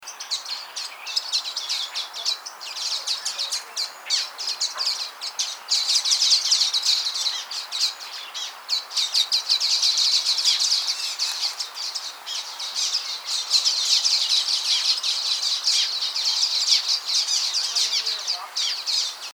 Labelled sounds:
Common Waxbill (Estrilda astrild)
- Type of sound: call
- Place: Malawi - Luwawa Forest Lodge area, Mzimba, Northern Region, Malawi
- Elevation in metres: 1600
- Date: 2015-11-29 07:15